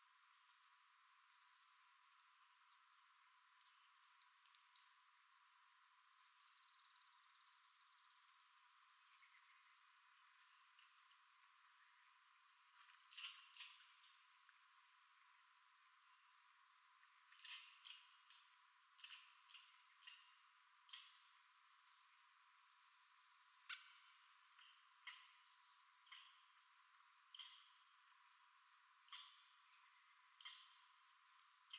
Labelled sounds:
Cooper's Hawk (Accipiter cooperii)